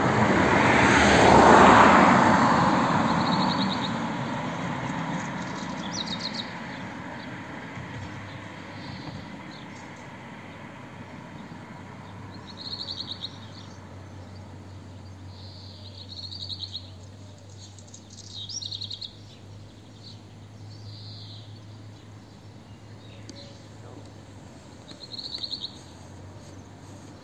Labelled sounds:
Black Redstart (Phoenicurus ochruros)
- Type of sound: song